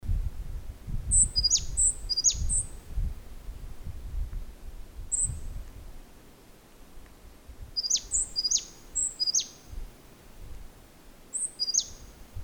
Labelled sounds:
African Blue Tit (Cyanistes teneriffae)
- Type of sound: song
- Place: Comarca Centro (near Agaete), Las Palmas, Canarias, Spain
- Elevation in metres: 1200
- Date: 2015-11-07 16:00